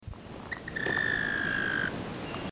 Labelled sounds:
Northern Bentbill (Oncostoma cinereigulare)
- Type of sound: call
- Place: Vigía Chico Road, Quintana Roo, Mexico
- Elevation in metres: 35
- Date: 2006-05-05 9:00